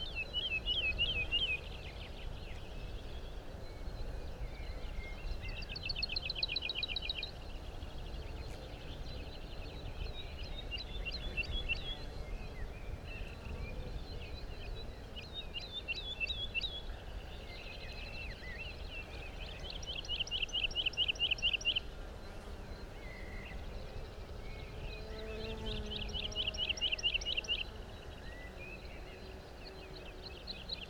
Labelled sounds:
Woodlark (Lullula arborea)
- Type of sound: song